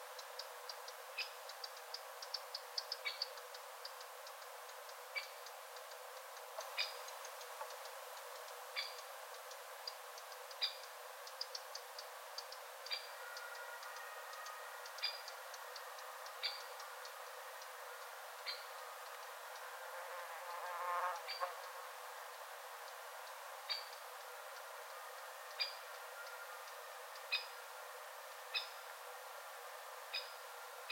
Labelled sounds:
Great Spotted Woodpecker (Dendrocopos major)
- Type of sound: alarm call